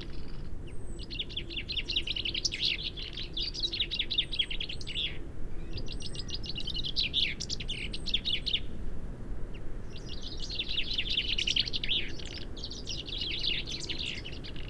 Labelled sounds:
Common Chaffinch (Fringilla coelebs)